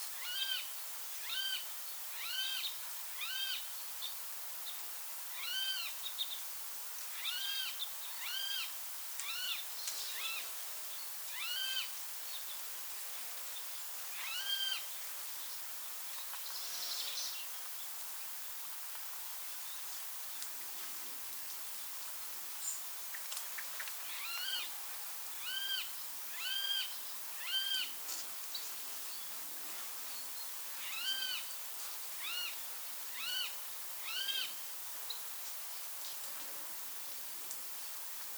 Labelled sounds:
Water Rail (Rallus aquaticus)
- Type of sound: call